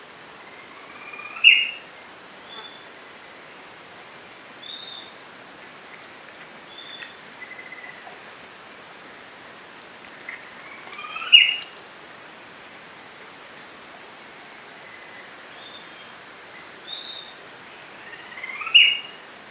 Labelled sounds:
Greyish Mourner (Rhytipterna simplex)
- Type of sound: song
- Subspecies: simplex
- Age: adult
- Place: ESEC de Murici, Murici-AL, Alagoas, Brazil
- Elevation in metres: 600
- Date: 2022-01-11 7:11